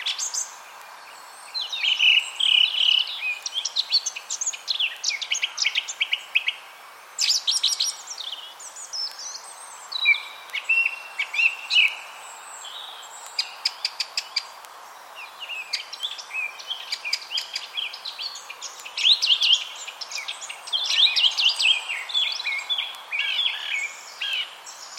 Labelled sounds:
Song Thrush (Turdus philomelos)
- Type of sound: song